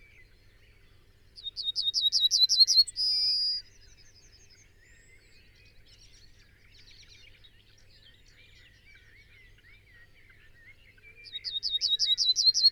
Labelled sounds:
Yellowhammer (Emberiza citrinella)
- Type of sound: song